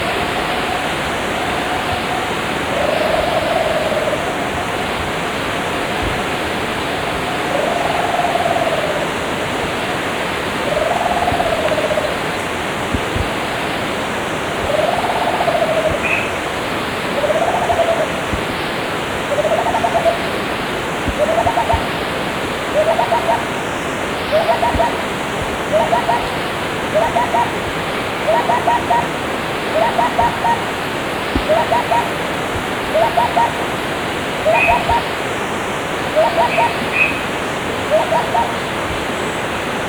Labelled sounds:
Brown-throated Barbet (Psilopogon corvinus)
- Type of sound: call, song
- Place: Gunung Gede National Park, Java, Indonesia
- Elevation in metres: 1590
- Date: 1996-04-06
- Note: Harsher call than usual